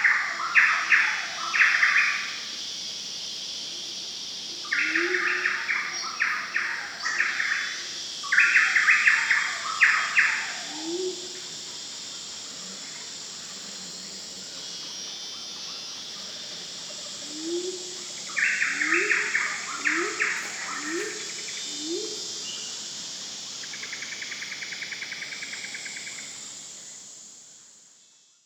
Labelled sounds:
Chowchilla (Orthonyx spaldingii)
- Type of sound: song